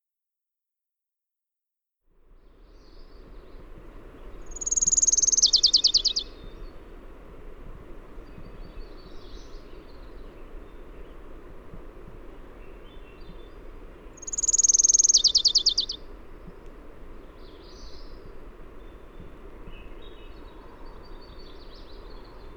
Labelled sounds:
Orange-crowned Warbler (Leiothlypis celata)
- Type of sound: song
- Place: Fraser-Fort George H (near Red Pass Junction), Fraser-Fort George, British Columbia, Canada
- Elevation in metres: 850
- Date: 2017-06-17 12:30